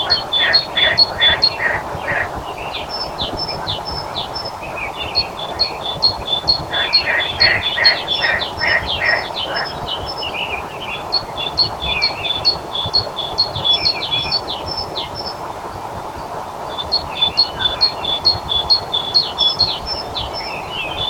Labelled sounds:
Great Tit (Parus major)
- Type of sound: song